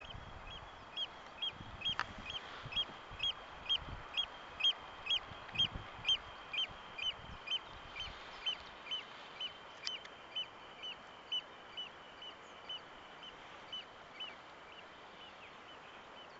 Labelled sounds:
Eurasian Oystercatcher (Haematopus ostralegus)
- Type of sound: alarm call, flight call
- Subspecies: buturlini
- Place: Bolshaja Kokshaga, Russian Federation
- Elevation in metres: 80
- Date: 2013-04-30 09:00